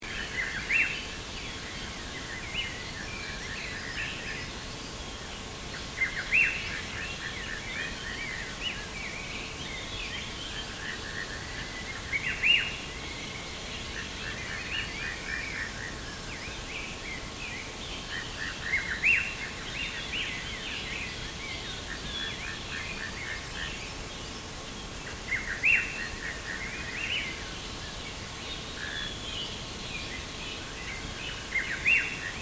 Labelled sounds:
Uluguru Greenbul (Arizelocichla neumanni)
- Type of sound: call
- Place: Above Lanzi village (in evergreen-forest), Uluguru North F.R, Morogoro Region, Tanzania
- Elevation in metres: 1720
- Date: 1993-11-05 05:51
- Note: Two birds answering each other (not a duet) - the second in the bacground rather weak. Possible this is the song - will work more on this subject